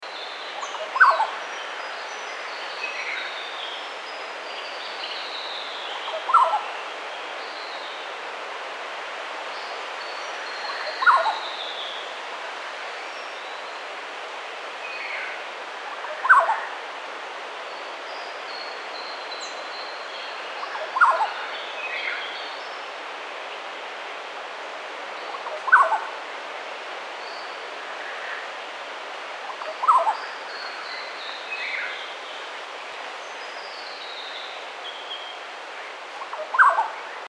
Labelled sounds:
Green-headed Oriole (Oriolus chlorocephalus)
- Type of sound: song
- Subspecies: chlorocephalus
- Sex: male
- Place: Comforzi Tea Estate nr Thyolo, Southern Region, Malawi
- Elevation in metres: 1100
- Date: 2015-12-11 10:23